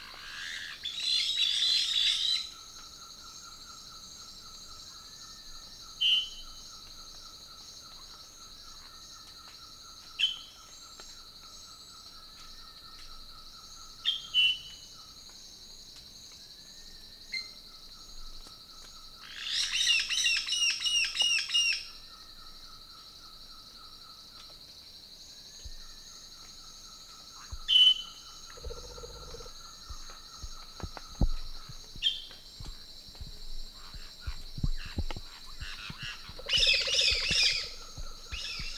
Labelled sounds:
Black-headed Parrot (Pionites melanocephalus)
- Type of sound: song